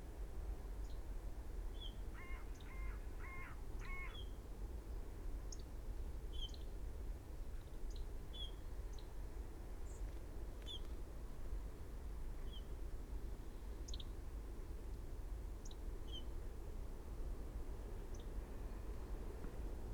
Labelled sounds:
Eurasian Bullfinch (Pyrrhula pyrrhula)
- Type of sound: call